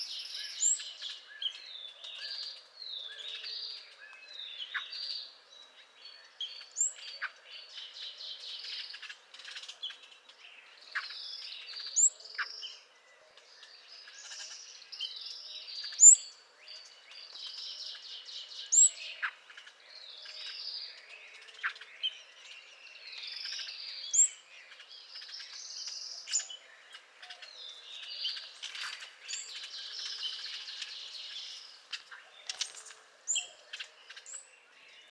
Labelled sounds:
Rufous-backed Thrush (Turdus rufopalliatus)
- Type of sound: call